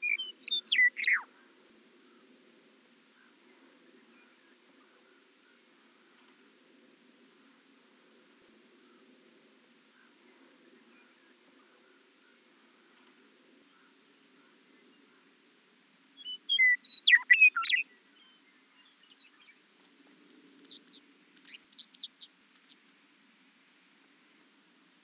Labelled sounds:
Western Meadowlark (Sturnella neglecta)